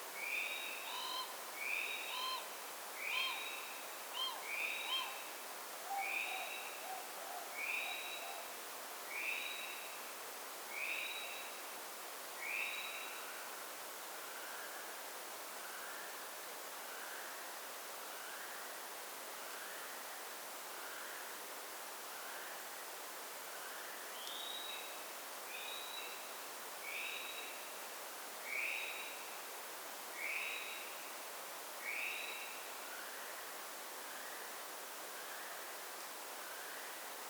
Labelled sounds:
Great Spotted Kiwi (Apteryx haastii)
- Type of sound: duet